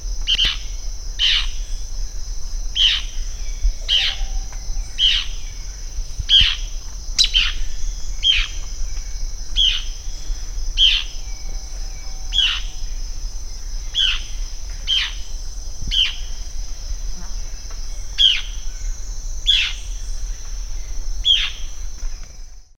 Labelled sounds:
Black-faced Antbird (Myrmoborus myotherinus)
- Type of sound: call